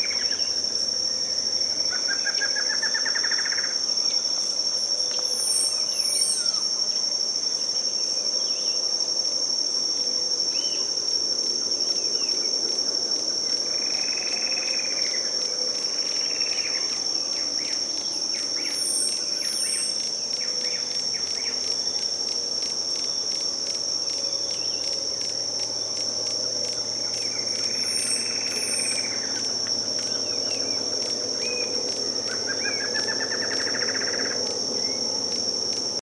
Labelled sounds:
Planalto Slaty Antshrike (Thamnophilus pelzelni)
- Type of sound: song